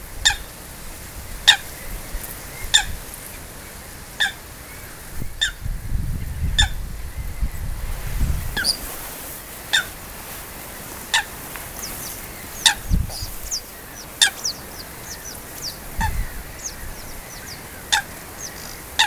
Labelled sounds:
Eurasian Coot (Fulica atra)